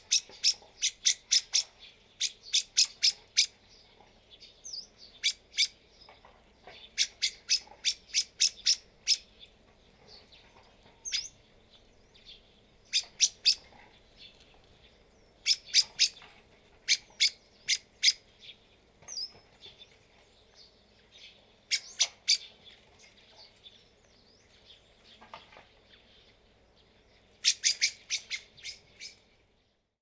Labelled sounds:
Dusky Thrush (Turdus eunomus)
- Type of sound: alarm call